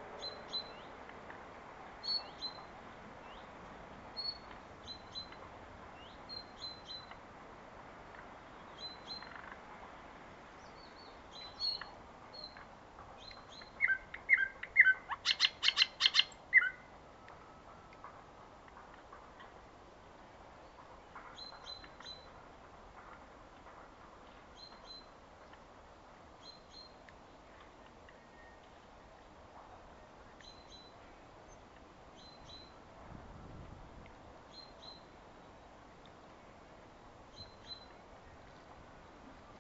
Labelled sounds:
Great Tit (Parus major)
- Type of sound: call